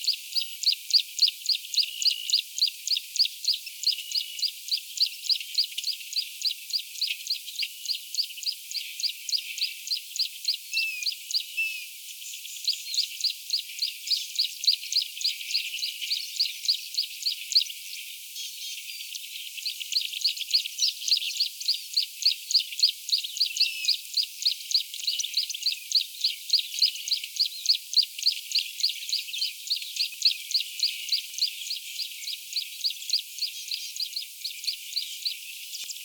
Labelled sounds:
Tawny-flanked Prinia (Prinia subflava)
- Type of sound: song
- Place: Bariadi, Shinyanga Region, Tanzania
- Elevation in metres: 1600
- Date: 2018-06-12 07:30